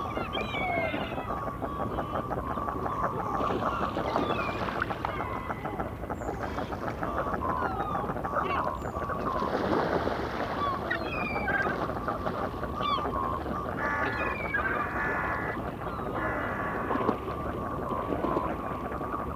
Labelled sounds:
Common Merganser (Mergus merganser)
- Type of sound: call